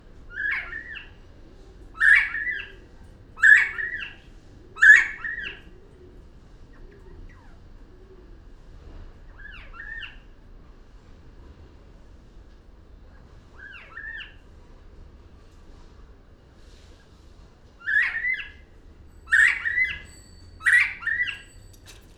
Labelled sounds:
Northern Bobwhite (Colinus virginianus)
- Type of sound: call
- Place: captive bird., Mexico
- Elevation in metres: 2300
- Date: 2018-07-19 11:00
- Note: 6 captive birds in cage calling. Wildtronics mono amplified TAscam Dr05